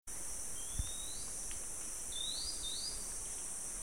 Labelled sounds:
Mishana Tyrannulet (Zimmerius villarejoi)
- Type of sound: call
- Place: Bajo Tigre, Peru
- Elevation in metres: 120
- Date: 2013-08-31 10:50
- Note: Playback of the Shany/Diaz/Alvarez cut from Xeno-canto had been used prior to making these recordings, and possibly also between some of these cuts. The bird did NOT respond aggressively to playback, but perhaps vocalized more frequently. Same bird as XC196765